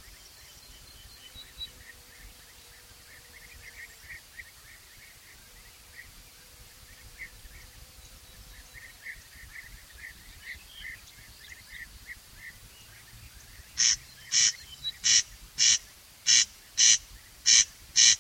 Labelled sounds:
Corn Crake (Crex crex)
- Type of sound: song